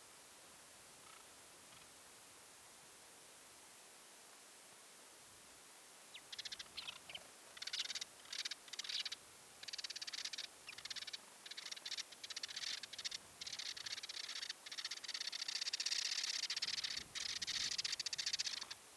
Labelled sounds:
Desert Sparrow (Passer simplex)